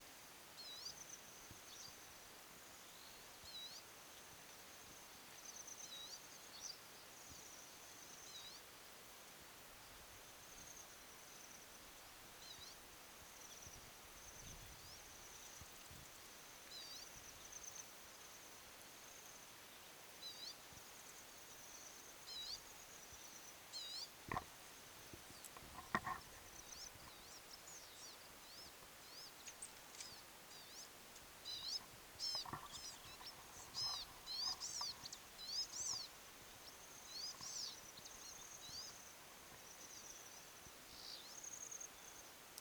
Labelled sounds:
Nile Valley Sunbird (Hedydipna metallica)
- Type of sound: call
- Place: Al Aridhah, العارضة, جازان, Saudi Arabia
- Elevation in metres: 170
- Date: 2021-05-12 10:00